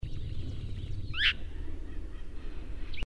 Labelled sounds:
Lesser Elaenia (Elaenia chiriquensis)
- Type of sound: call
- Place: Tiradentes. Serra de São José, Brazil
- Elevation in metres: 1100
- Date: 2003-09-13 09:20